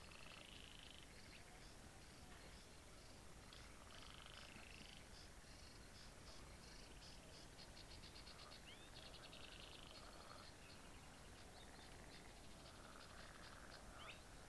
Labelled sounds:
Baillon's Crake (Zapornia pusilla)
- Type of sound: song